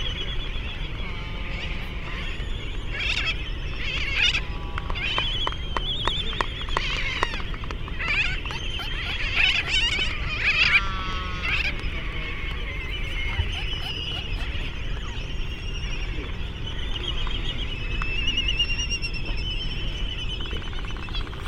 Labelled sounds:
Sooty Tern (Onychoprion fuscatus)